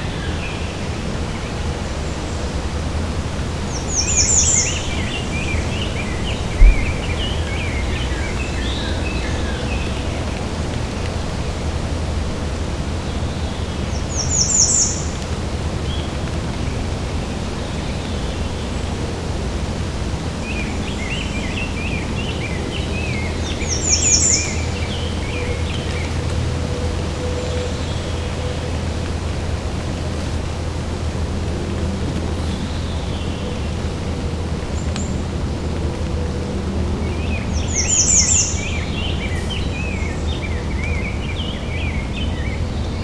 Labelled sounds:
Rose-breasted Grosbeak (Pheucticus ludovicianus)
- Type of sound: song